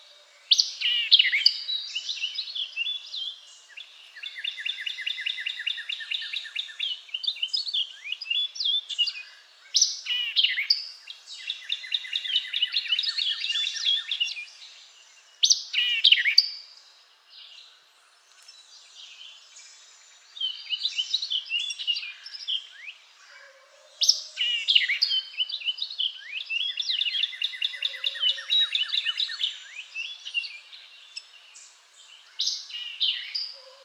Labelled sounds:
White-eyed Vireo (Vireo griseus)
- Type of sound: song
- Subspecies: griseus
- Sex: male
- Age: adult
- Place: Greer Crossing Campground, Mark Twain NF, Missouri, United States
- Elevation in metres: 180
- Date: 2023-05-10 07:23